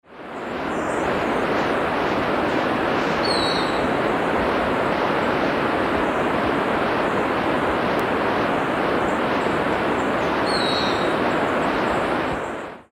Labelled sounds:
White-rumped Hawk (Parabuteo leucorrhous)
- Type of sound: call
- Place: Carchi: El Corazón, Reserva Cerro Golondrinas, Ecuador
- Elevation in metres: 2000
- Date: 1996-05-28 8:40